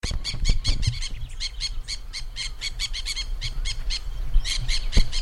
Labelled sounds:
Maroon-bellied Parakeet (Pyrrhura frontalis)
- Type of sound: flight call
- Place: Parque Estadual da Serra Furada, Orleans, Santa Catarina, Brazil
- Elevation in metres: 420
- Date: 2014-07-17 07:00